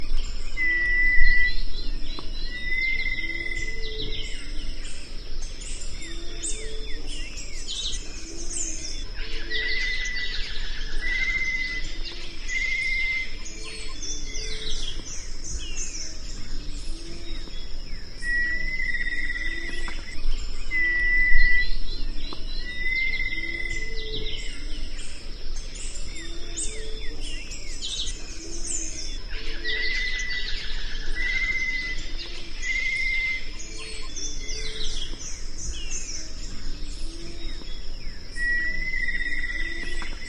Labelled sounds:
Little Tinamou (Crypturellus soui)
- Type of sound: song
- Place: Hotel Tinamú Birding Nature Reserve, Colombia
- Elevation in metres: 1000
- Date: 2016-08-20 06:00